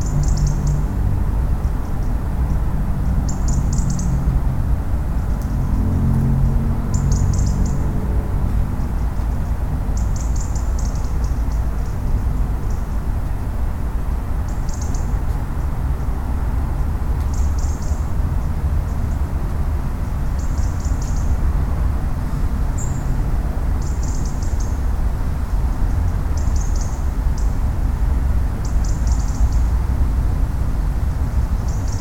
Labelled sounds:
European Robin (Erithacus rubecula)
- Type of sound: call